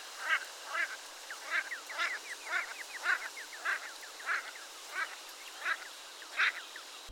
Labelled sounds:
Common Shelduck (Tadorna tadorna)
- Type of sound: flight call
- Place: Observatoire de la Réserve Naturelle de l'Estuaire de la Seine (near Gonfreville-l'Orcher), Seine-Maritime, Normandie, France
- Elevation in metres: 10
- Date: 2022-04-25 21:00
- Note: wildtronics mono amplified tascam dr05 it was in mystery forum and Jacques Girard confirm the id